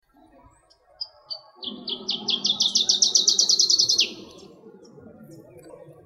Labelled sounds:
Black-crested Warbler (Myiothlypis nigrocristata)
- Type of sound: song
- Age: adult
- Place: Cajicá, Cajicá, Cundinamarca, Colombia
- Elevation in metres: 2600
- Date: 2020-02-07 08:30
- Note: una pareja de individuos observados en borde de matorral nativo forrajeando